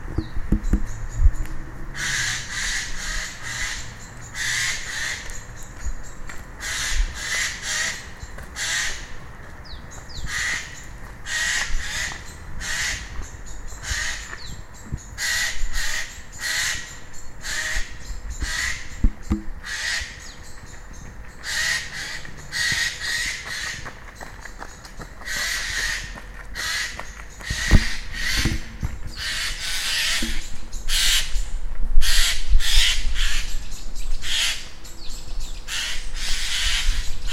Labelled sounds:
Eurasian Jay (Garrulus glandarius)
- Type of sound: alarm call
- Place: Alter Botanischer Garten, Göttingen, Niedersachsen, Germany
- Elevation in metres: 160
- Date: 2017-10-10 17:00
- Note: Two individuals were seen and heard doing agressive displays at canopy at Botanical Garden. Recording distance was 5 meters